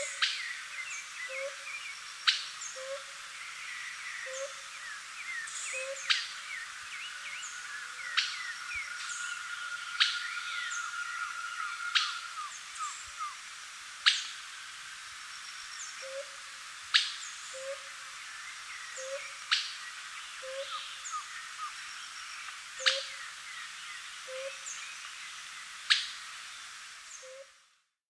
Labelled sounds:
Streaked Flycatcher (Myiodynastes maculatus)
- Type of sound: call